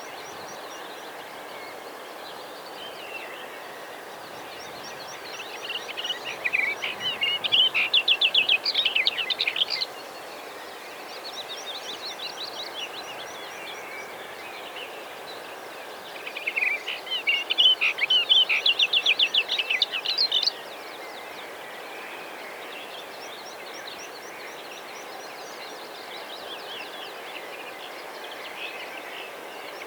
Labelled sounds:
Booted Warbler (Iduna caligata)
- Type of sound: song